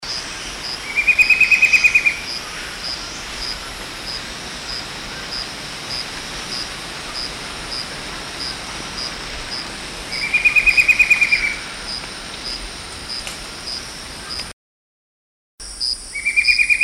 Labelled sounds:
Tapajos Fire-eye (Pyriglena similis)
- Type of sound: song
- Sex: male
- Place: Cristalino Jungle Lodge, MT, Brazil
- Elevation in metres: 260
- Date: 2000-09-15 16:05
- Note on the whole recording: terra firme forest - natural and after playback